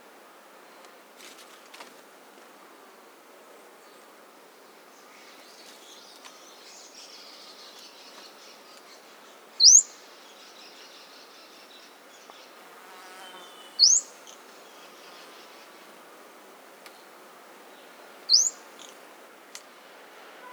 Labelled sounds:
Grey-cheeked Warbler (Phylloscopus poliogenys)
- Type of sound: call